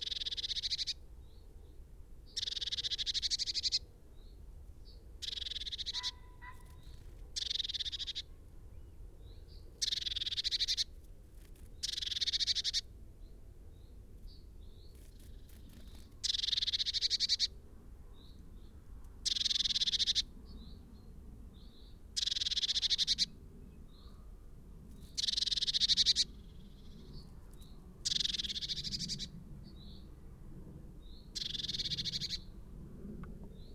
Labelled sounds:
Eurasian Blue Tit (Cyanistes caeruleus)
- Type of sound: call